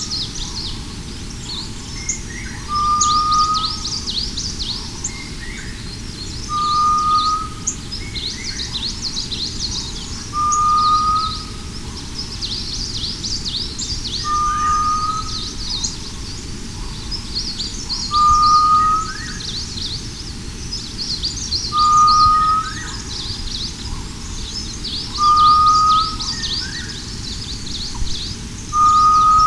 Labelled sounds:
Rufous-throated Partridge (Arborophila rufogularis)
- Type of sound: song